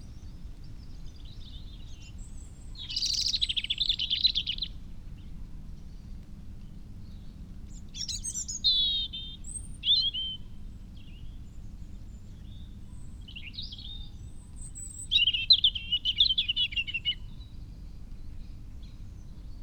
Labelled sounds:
European Robin (Erithacus rubecula)
- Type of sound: song